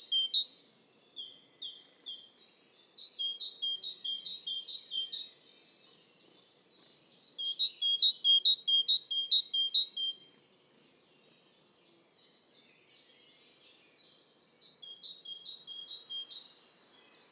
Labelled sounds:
Great Tit (Parus major)
- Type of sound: song